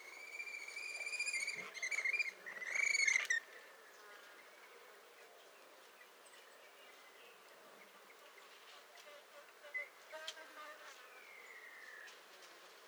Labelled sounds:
Montezuma Quail (Cyrtonyx montezumae)